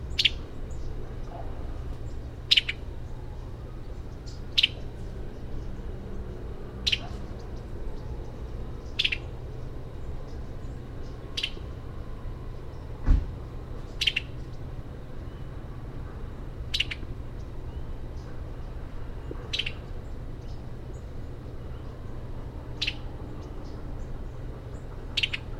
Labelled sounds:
Summer Tanager (Piranga rubra)
- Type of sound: call
- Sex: male
- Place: Botanical Garden UNAM, Mexico
- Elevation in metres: 2300
- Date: 2015-12-17 13:30
- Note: well seen. all red